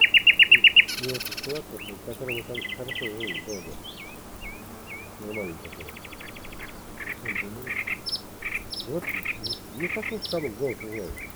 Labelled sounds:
Common Nightingale (Luscinia megarhynchos)
- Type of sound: song